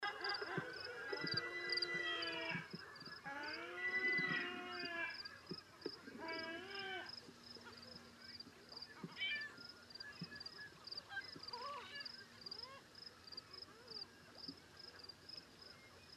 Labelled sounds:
California Gull (Larus californicus)
- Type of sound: call
- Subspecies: albertaensis
- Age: adult, nestling
- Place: Bear River Migratory Bird Refuge, Box Elder County, UT, United States
- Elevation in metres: 1300
- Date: 2018-06-15 07:19
- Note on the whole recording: calls from colony and individuals; interval altered at 1:19; colony is at medium distance and has many unfledged young